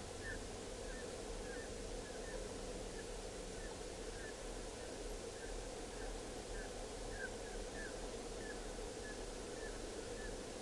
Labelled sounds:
Common Scoter (Melanitta nigra)
- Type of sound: nocturnal flight call